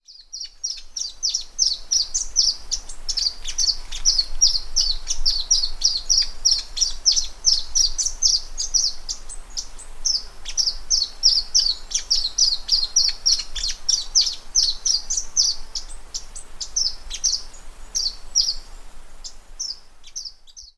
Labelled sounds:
Chestnut-bellied Flowerpiercer (Diglossa gloriosissima)
- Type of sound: song
- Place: Montezuma Peak Road, Pueblo Rico, Risaralda, W Andes - Tatama National Park, Colombia
- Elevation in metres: 2500